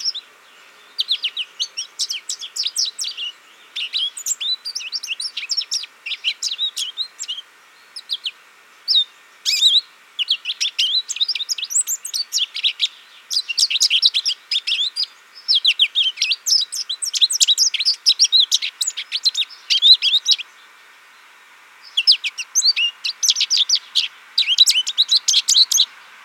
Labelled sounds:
American Goldfinch (Spinus tristis)
- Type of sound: song